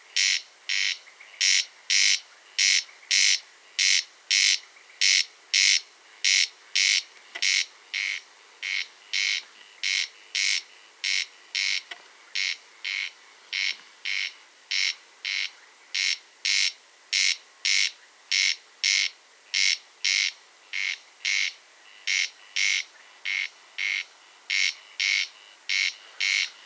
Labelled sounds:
Corn Crake (Crex crex)
- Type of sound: song